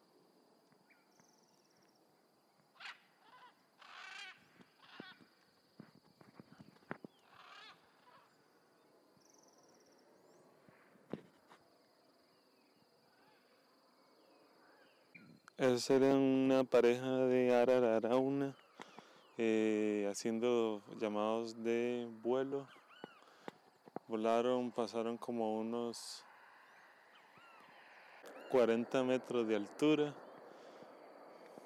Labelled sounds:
Blue-and-yellow Macaw (Ara ararauna)
- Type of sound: flight call